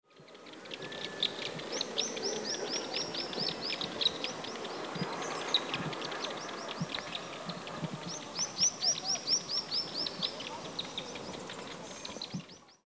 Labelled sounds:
White-browed Gnatcatcher (Polioptila bilineata)
- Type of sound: song
- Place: Río Boquerón, Catamayo, Loja, Ecuador
- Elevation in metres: 1200
- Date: 2015-11-18 08:30